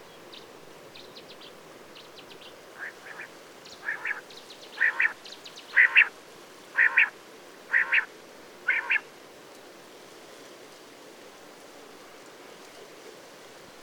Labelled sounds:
Common Quail (Coturnix coturnix)
- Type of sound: advertising call